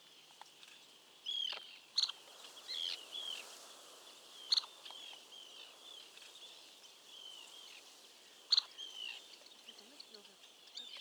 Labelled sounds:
Red-necked Phalarope (Phalaropus lobatus)